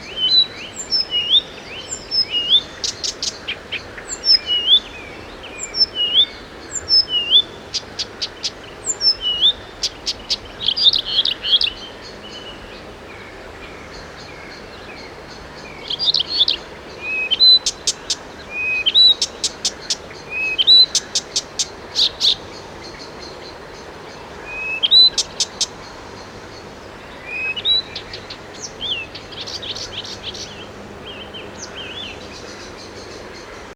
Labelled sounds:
Blyth's Reed Warbler (Acrocephalus dumetorum)
- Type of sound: song